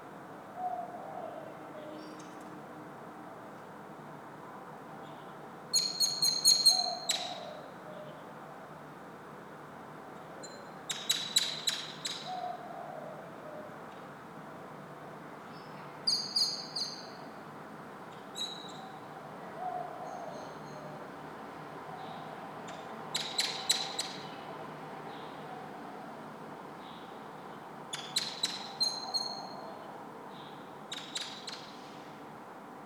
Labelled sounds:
Chinese Blackbird (Turdus mandarinus)